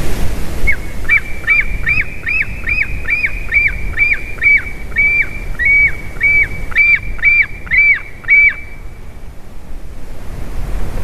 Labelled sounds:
White-tailed Eagle (Haliaeetus albicilla)